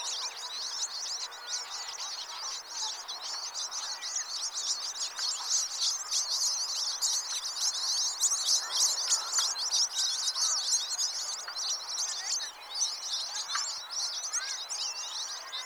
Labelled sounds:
Pin-tailed Whydah (Vidua macroura)